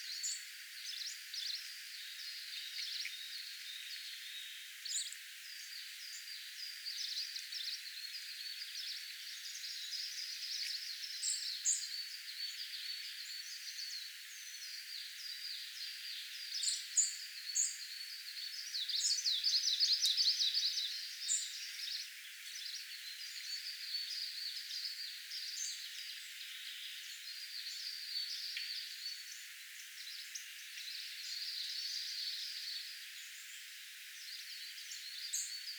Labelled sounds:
Eurasian Nuthatch (Sitta europaea)
- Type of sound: call
- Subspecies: asiatica
- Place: Baikal Ringing Station, Tankhoy, Irkutsk, Russian Federation
- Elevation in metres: 440
- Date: 2018-06-06 12:44